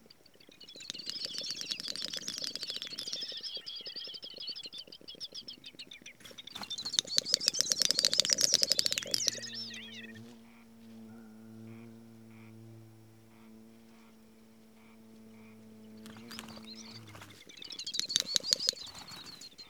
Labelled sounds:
Great Snipe (Gallinago media)